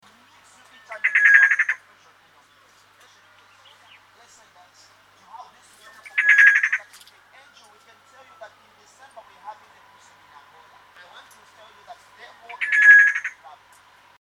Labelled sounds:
Swamp Boubou (Laniarius bicolor)
- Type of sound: duet, song
- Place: Kalabo, Western Province, Zambia
- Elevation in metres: 1000
- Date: 2022-10-17 10:00